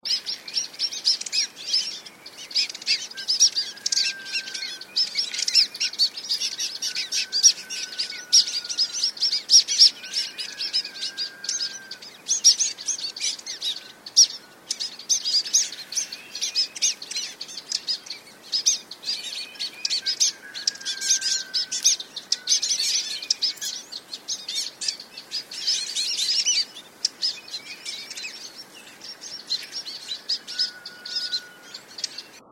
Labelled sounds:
Abyssinian Waxbill (Estrilda ochrogaster)
- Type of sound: call
- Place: Gibe Gorge, Ethiopia
- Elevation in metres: 1130
- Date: 2011-02-21 07:30
- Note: This taxon is split by most authorities including IOC as Abyssinian Waxbill